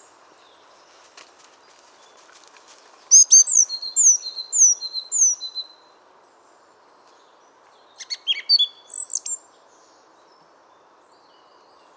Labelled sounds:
Song Thrush (Turdus philomelos)
- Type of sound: song